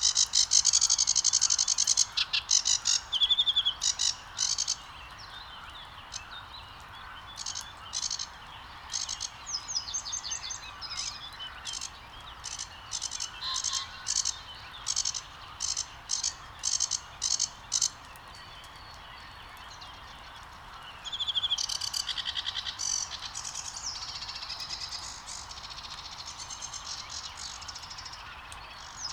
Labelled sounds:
Sedge Warbler (Acrocephalus schoenobaenus)
- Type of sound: song